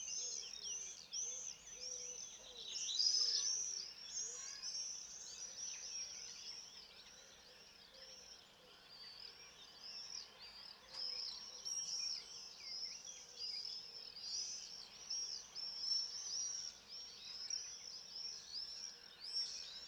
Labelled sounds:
Common Swift (Apus apus)
- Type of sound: flight call